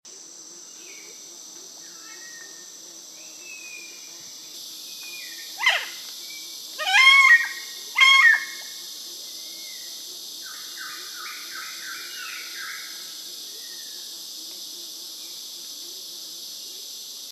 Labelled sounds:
Biak Scrubfowl (Megapodius geelvinkianus)
- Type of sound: song
- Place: Biak, Papua Barat (West Papua), Indonesia
- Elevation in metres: 120
- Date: 2013-07-16 09:06